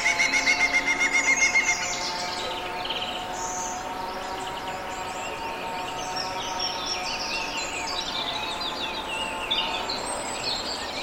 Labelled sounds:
Iberian Green Woodpecker (Picus sharpei)
- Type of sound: call